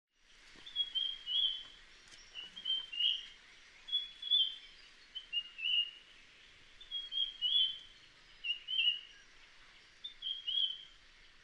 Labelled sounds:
White-starred Robin (Pogonocichla stellata)
- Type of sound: song
- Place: Ruhija, Bwindi Impenetrable Forest, Kisoro, Western Region, Uganda
- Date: 2022-06-29 06:00